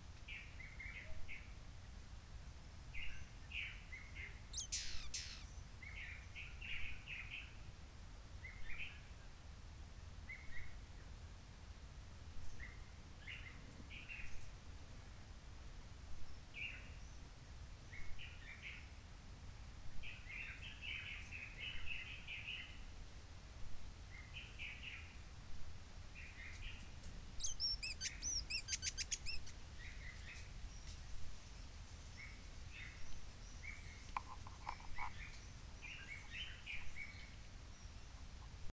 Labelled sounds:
Dusky-throated Hermit (Phaethornis squalidus)
- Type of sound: song